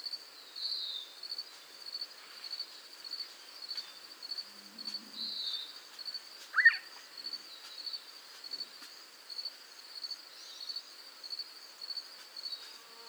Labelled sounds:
Elegant Quail (Callipepla douglasii)